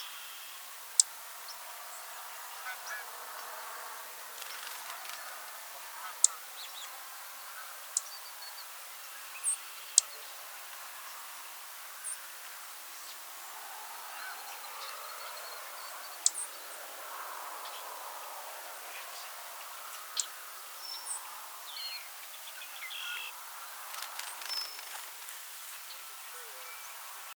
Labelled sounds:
LeConte's Sparrow (Ammospiza leconteii)
- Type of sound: call